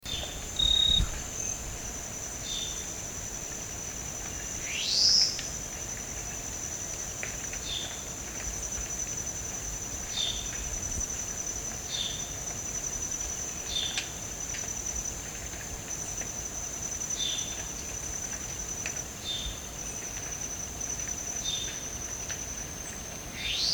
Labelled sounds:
White-crowned Manakin (Pseudopipra pipra)
- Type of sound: song
- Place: Valle del Cauca; Alto Anchicaya, Colombia
- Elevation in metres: 600
- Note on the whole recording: Previously published on AVoCet as AV9211. Certainty: 100%. ID determined by: not specifically indicated; recordist normally sees birds recorded and indicates if any question. GPS: estimate from Google Earth. long drawn-out nasal